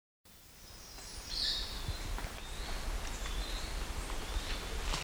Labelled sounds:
Rusty-faced Parrot (Hapalopsittaca amazonina)
- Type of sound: call
- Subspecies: velezi
- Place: Finca Buenos Aires, Roncesvalles, Tolima, Colombia
- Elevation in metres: 2800
- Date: 2000-01-08 11:40
- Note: One call, four birds